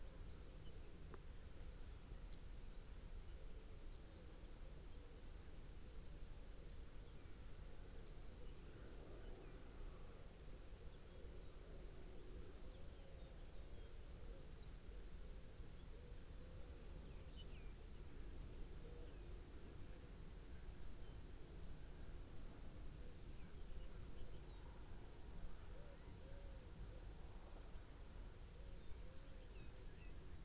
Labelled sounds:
Corn Bunting (Emberiza calandra)
- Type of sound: call
- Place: Ryedale District (near West Lutton), North Yorkshire, England, United Kingdom
- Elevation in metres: 110
- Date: 2014-07-17 06:52